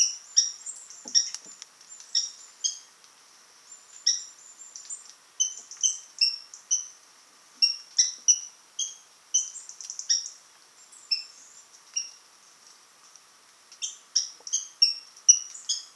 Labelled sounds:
Water Rail (Rallus aquaticus)